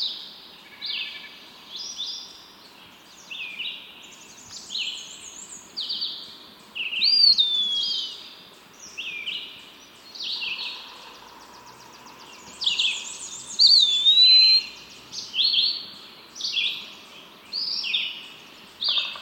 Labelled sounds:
Eastern Wood Pewee (Contopus virens)
- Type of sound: song